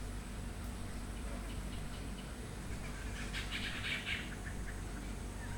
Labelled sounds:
Yellow-throated Leaflove (Atimastillas flavicollis)
- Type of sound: song
- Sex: male
- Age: adult
- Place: Mangrove adyacent to the hotel, Hotel Gites de Kribi, Cameroon
- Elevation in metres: 10
- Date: 2019-03-20 08:00
- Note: Small group seen on the magrove close to our cabin. I observed at least two juveniles